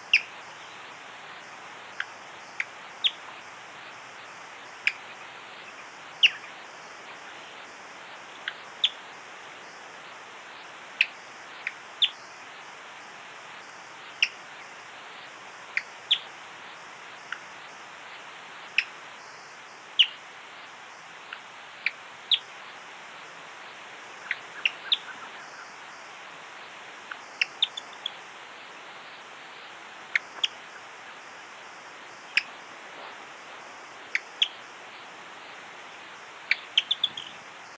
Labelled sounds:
Pearly-vented Tody-Tyrant (Hemitriccus margaritaceiventer)
- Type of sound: call